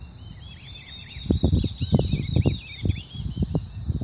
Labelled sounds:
Large-tailed Antshrike (Mackenziaena leachii)
- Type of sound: song
- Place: Capital, Misiónes, Argentina
- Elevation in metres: 100
- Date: 2016-07-24 09:30
- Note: En la corta grabacion se escuchan a tres especies, de las cuales una es un Benteveo y la duda esta en las otras dos especies que se escuchan. Me quedo a la espera de la respusta. Gracias